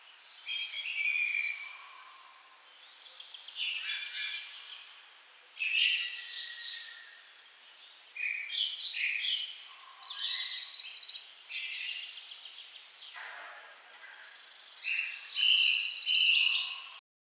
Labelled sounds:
Eurasian Blue Tit (Cyanistes caeruleus)
- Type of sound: aberrant, song
- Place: NSG Seeholz (near Dießen am Ammersee), Landsberg/L., Oberbayern, Bayern, Germany
- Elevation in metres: 550
- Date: 2021-02-21 07:49